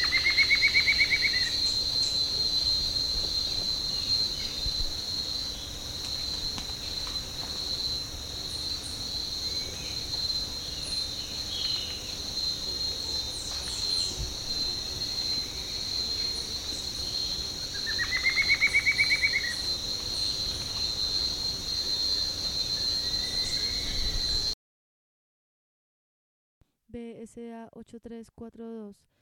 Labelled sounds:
Rusty-breasted Antpitta (Grallaricula ferrugineipectus)